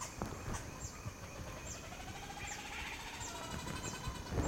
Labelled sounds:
Peruvian Recurvebill (Syndactyla ucayalae)
- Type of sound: song
- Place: Feijó, Acre - Gleba Afluente, Brazil
- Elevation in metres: 220
- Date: 2017-08-20 07:05